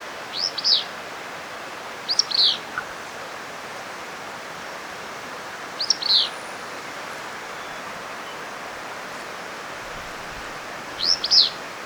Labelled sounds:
Willow Flycatcher (Empidonax traillii)
- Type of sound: song
- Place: Rocky Run, Kittitas County, Washington, United States
- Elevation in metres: 1250
- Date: 2012-06-24 10:50